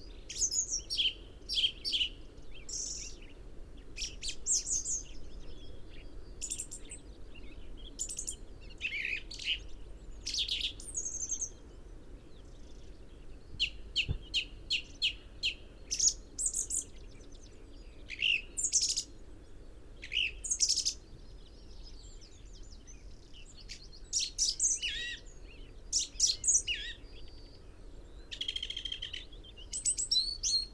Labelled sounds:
Song Thrush (Turdus philomelos)
- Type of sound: song